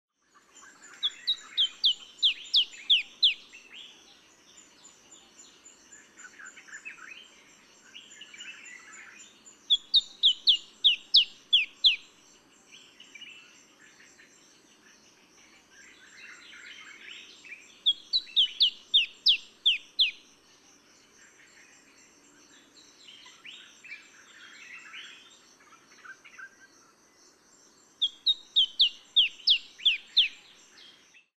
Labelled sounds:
Splendid Sunbird (Cinnyris coccinigastrus)
- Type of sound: song
- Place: Abuko Nature Reserve, Gambia
- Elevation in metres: 10
- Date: 2018-06-19 07:00